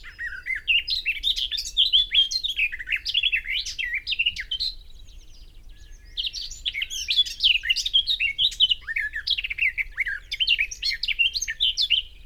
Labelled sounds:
Garden Warbler (Sylvia borin)
- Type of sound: song